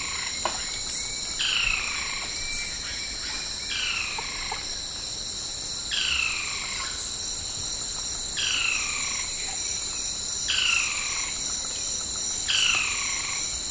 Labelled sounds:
Olive-backed Foliage-gleaner (Automolus infuscatus)